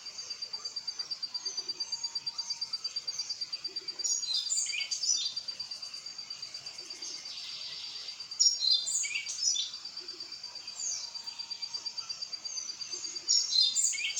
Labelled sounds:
Orange-billed Nightingale-Thrush (Catharus aurantiirostris)
- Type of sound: song